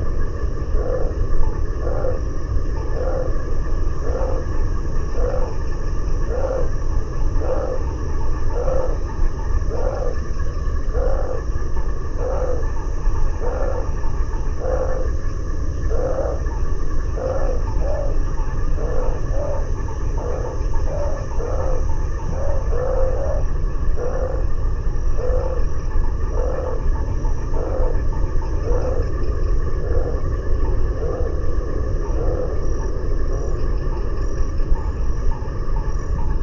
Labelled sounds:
Bare-throated Tiger Heron (Tigrisoma mexicanum)
- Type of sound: song